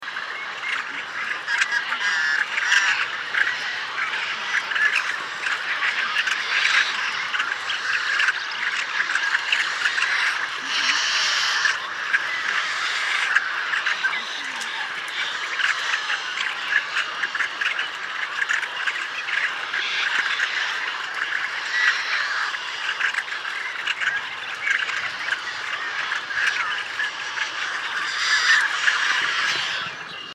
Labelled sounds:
Yellow-headed Blackbird (Xanthocephalus xanthocephalus)
- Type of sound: call
- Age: adult
- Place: Whitewater Draw WA, near McNeal, Cochise Co, Arizona, United States
- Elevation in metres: 1200
- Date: 2020-03-22 18:12